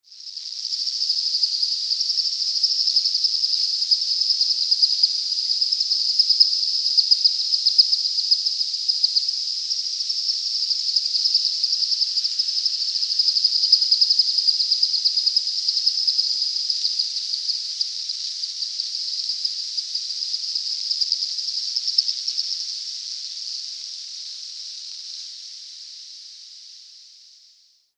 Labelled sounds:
Buff-winged Cinclodes (Cinclodes fuscus)
- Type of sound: song
- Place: PN Puyehue, X Region, Chile
- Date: 1999-11-11